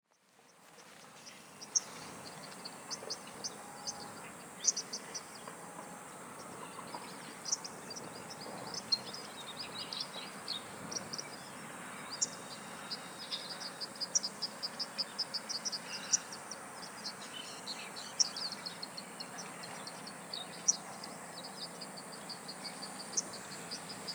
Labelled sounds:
Arctic Warbler (Phylloscopus borealis)
- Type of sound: call
- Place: Fengxian Wetlands, Shanghai, China
- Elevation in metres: 0
- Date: 2022-09-25 08:57
- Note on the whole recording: calls of borealis at 00:01 00:04 00:07 00:12 00:14 00:16 00:18 00:20 00:23 00:28 00:31 00:37 00:39 00:44